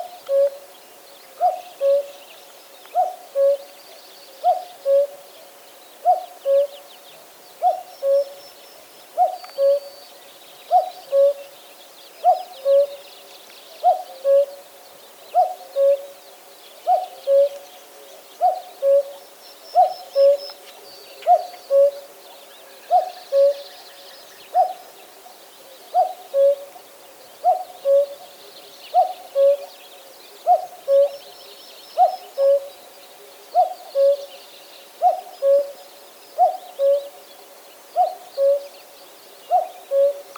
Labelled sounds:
Common Cuckoo (Cuculus canorus)
- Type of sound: song